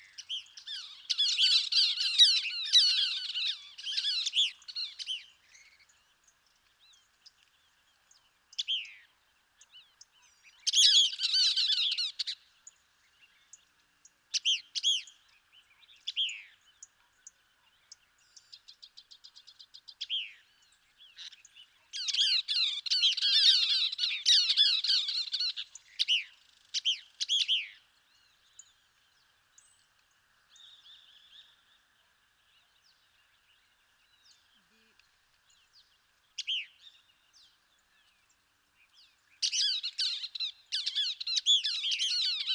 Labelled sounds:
Cassin's Kingbird (Tyrannus vociferans)
- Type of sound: call
- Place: San Pablo Etla, San Pablo Etla, Oaxaca, Mexico
- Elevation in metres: 1700
- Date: 2020-12-20 07:30